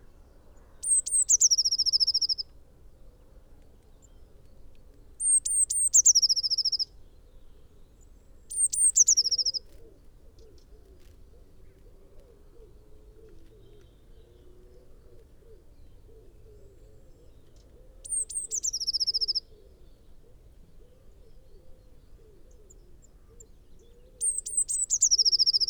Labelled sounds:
Eurasian Blue Tit (Cyanistes caeruleus)